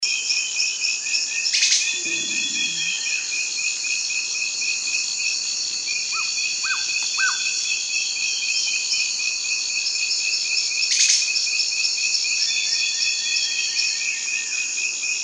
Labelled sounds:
Amazonian Trogon (Trogon ramonianus)
- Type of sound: song
- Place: Reserva Extrativista Alto Juruá. Foz do Tejo, Brazil
- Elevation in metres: 220
- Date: 1999-09-26 07:45